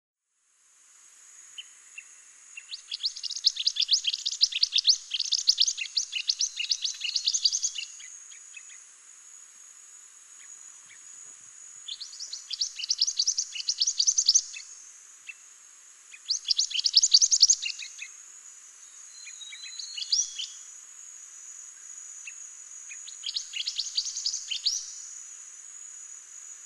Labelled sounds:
Scarlet Minivet (Pericrocotus speciosus)
- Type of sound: call
- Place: Deremakot forest reserve, Sabah, Borneo, Malaysia
- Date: 2017-02-07 08:00